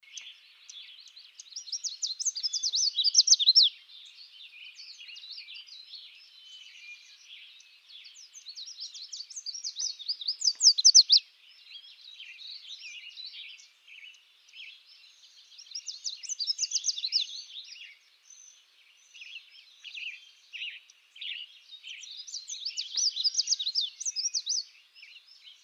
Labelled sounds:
Red-faced Warbler (Cardellina rubrifrons)
- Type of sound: call, dawn song
- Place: Twilight Campground, Pinaleno Mountains, Graham County, Arizona, United States
- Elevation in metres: 2300
- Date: 2016-05-20 05:21
- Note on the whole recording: During this recording, No 3 came across the road, and the two had had a silent faceoff (from recording, after 1:05, there may have been a few call notes), and after this recording No 2 went across the road to No 3's side; by the end of this recording, the sun was hitting this slope; Individual No 2, 3rd recording